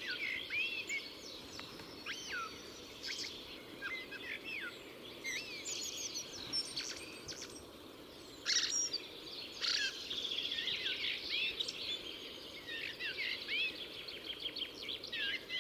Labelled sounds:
Common Blackbird (Turdus merula)